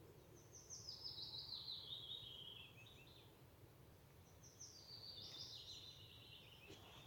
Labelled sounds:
Willow Warbler (Phylloscopus trochilus)
- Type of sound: song
- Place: Fastholma, Helsinki, Uusimaa, Finland
- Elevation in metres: 10
- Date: 2020-06-21 08:00